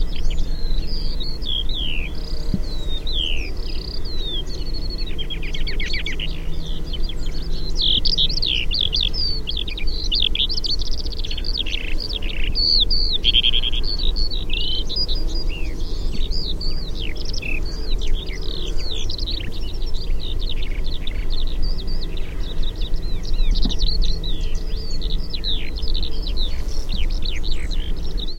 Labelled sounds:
Eurasian Skylark (Alauda arvensis)
- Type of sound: song
- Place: Le Pot, Bazoncourt, Moselle, Grand Est, France
- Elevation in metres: 220
- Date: 2020-04-12 10:30